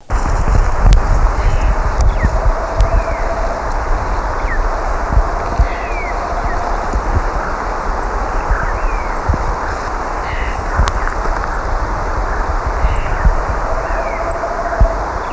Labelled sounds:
Ocellated Tapaculo (Acropternis orthonyx)
- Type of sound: song
- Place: Yanacocha Reserve, Pichincha, Ecuador
- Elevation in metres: 3500
- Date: 1996-11-10